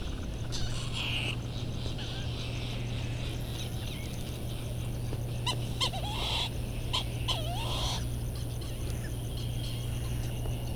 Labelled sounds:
Bonin Petrel (Pterodroma hypoleuca)